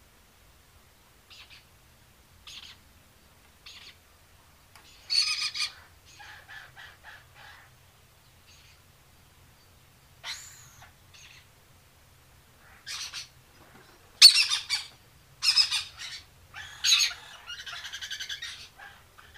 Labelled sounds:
Lesser Kestrel (Falco naumanni)